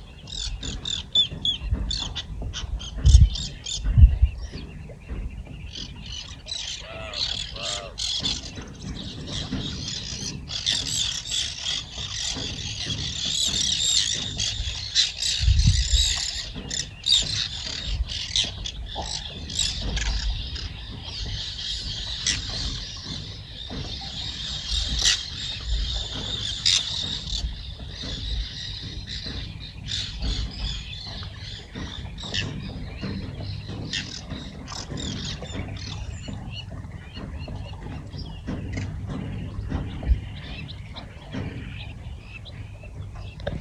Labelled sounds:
White-winged Tern (Chlidonias leucopterus)
- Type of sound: call